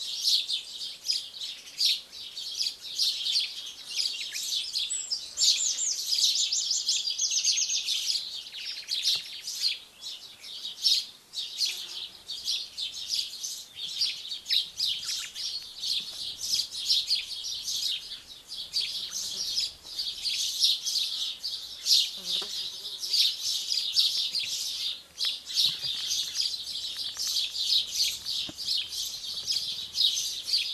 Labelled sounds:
House Sparrow (Passer domesticus)